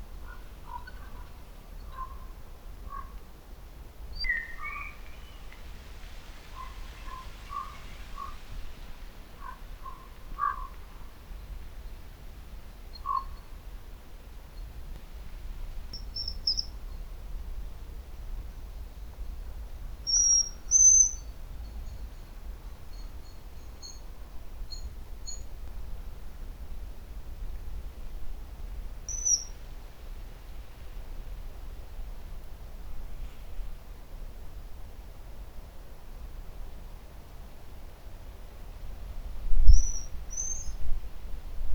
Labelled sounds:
Eurasian Pygmy Owl (Glaucidium passerinum)
- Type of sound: call
- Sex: female
- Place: Uppsala, Uppsala län, Sweden
- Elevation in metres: 40
- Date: 2021-10-26 17:45
- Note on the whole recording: Soliciting calls. Male does an autumn call